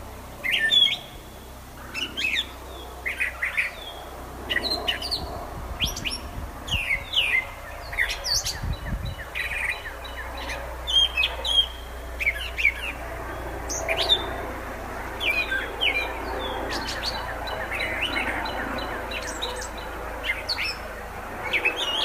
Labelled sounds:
Brown Thrasher (Toxostoma rufum)
- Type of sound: song